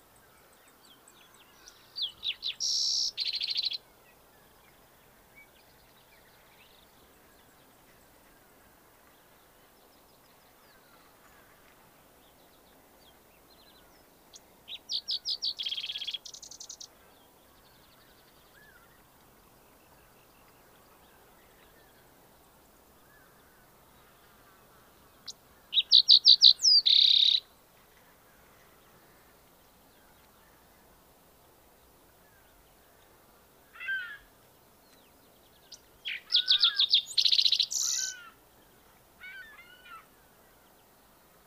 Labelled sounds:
Green-tailed Towhee (Pipilo chlorurus)
- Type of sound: song